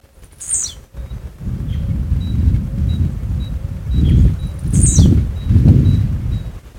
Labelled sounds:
Dwarf Tinamou (Taoniscus nanus)
- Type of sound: alarm call
- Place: Brasilia, Federal District, Brazil
- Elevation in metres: 1200
- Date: 2007-08-14 16:30
- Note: Córrego Taquara - Cerrado característico em campo sujo vegetação associada com vários cursos d’água - não existia ainda a vocalização disponível da espécie - Resposta obtida com assovios que imitava a codorna-amarela ( Nothura maculosa)